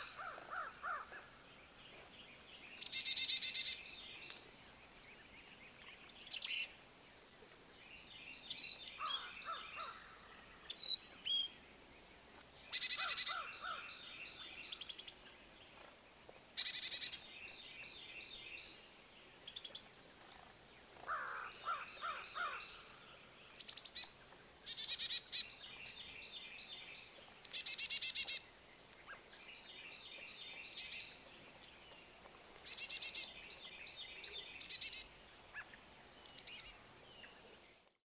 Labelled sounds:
Carolina Chickadee (Poecile carolinensis)